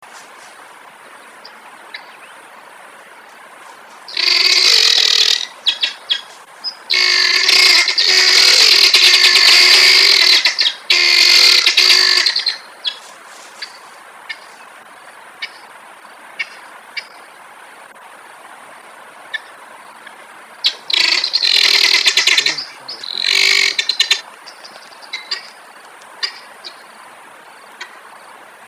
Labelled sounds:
Helmeted Guineafowl (Numida meleagris)
- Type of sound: song
- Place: near Skukuza Camp, Kruger National Park, South Africa
- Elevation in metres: 260
- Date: 2011-10-25